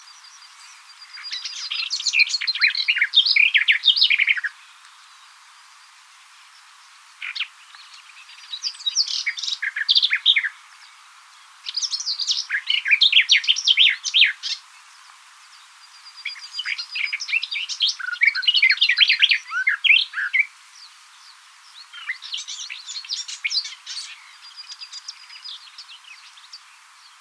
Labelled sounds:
Barred Warbler (Curruca nisoria)
- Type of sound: song
- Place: Pasenow, Mecklenburg-Strelitz., Germany
- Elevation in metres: 50
- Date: 2011-05-28 19:30